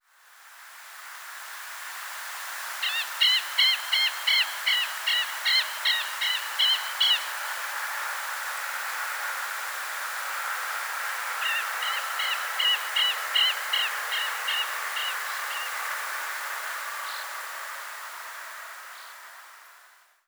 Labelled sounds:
Southern Lapwing (Vanellus chilensis)
- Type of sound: call
- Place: Tranque La Cadellada, Batuco, Región Metropolitana, Chile
- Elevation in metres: 480
- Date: 2023-06-12 08:00